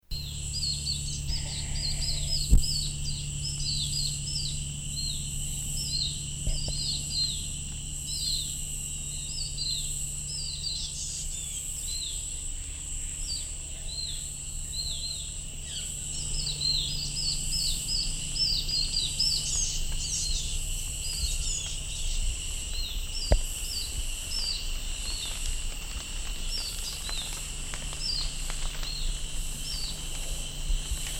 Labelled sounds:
Dusky White-eye (Zosterops finschii)
- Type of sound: song
- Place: near Point Mgeremdiu, Rock Islands, Palau
- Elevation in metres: 10